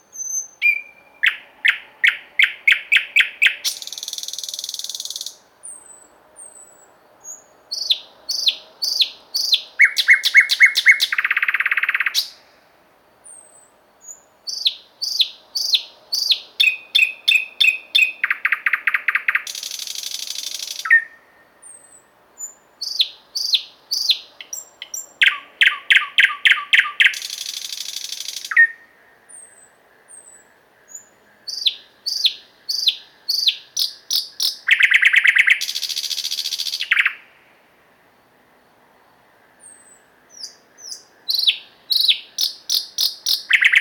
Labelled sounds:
Thrush Nightingale (Luscinia luscinia)
- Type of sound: song